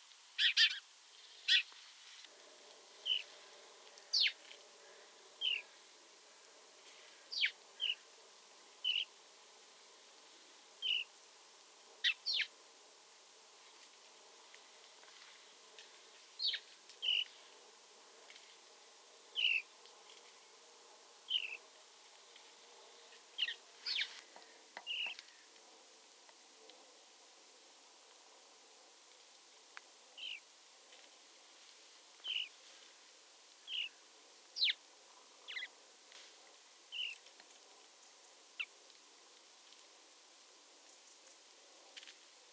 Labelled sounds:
House Sparrow (Passer domesticus)